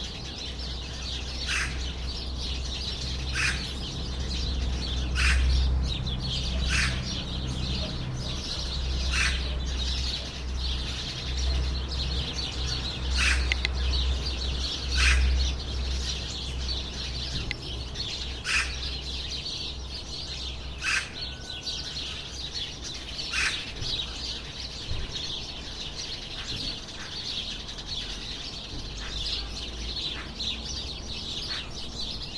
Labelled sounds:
Eurasian Magpie (Pica pica)
- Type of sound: call